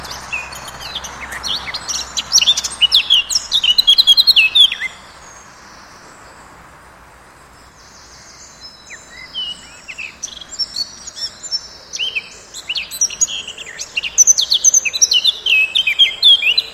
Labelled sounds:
Eurasian Blackcap (Sylvia atricapilla)
- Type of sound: song
- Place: Woluwe-Saint-Pierre, Bruxelles, Belgium
- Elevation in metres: 50
- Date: 2015-06-14 08:35